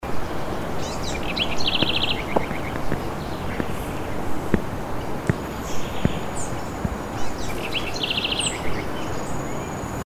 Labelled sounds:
House Wren (Troglodytes aedon)
- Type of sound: song
- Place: Piracicaba, Piracicaba, São Paulo, Brazil
- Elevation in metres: 550
- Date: 2014-09-09 17:55